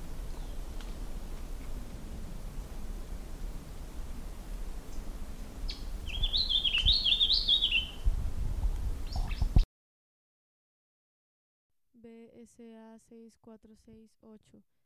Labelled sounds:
Brown-capped Vireo (Vireo leucophrys)